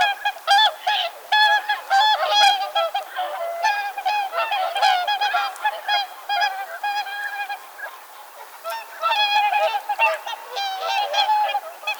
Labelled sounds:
Whooper Swan (Cygnus cygnus)